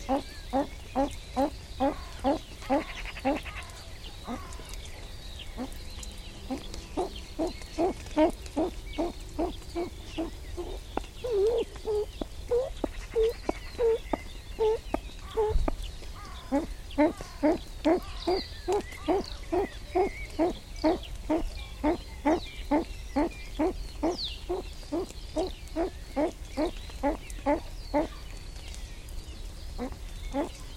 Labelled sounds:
Common Pheasant (Phasianus colchicus)
- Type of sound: call